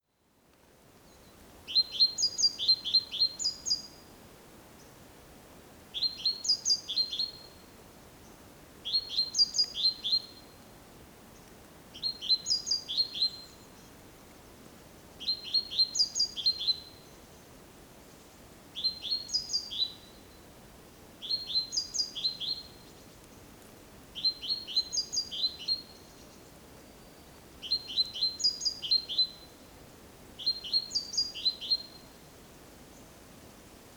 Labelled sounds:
Great Tit (Parus major)
- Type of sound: song
- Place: Naturpark Stromberg-Heuchelberg, Baden-Württemberg, Germany
- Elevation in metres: 320
- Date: 2017-02-17 13:40
- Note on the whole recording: Perched in crown of a tall tree. Mixed forest